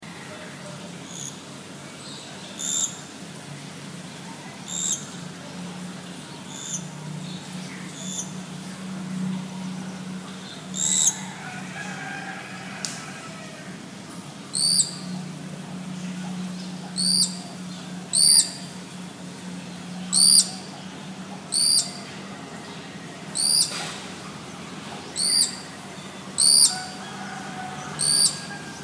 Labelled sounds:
Sunset Lorikeet (Trichoglossus forsteni)
- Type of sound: call
- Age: adult
- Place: Bali, Kabupaten Gianyar, Bali, Indonesia
- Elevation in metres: 220
- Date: 2016-03-16 16:28
- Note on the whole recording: Calls from bird perched on power lines outside my hostel balcony in town. Recorded with iPhone SE